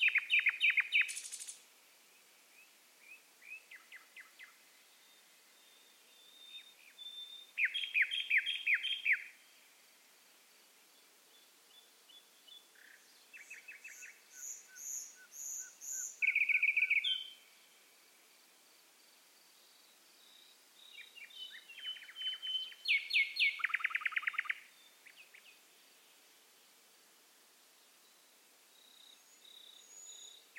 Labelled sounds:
Common Nightingale (Luscinia megarhynchos)
- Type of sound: song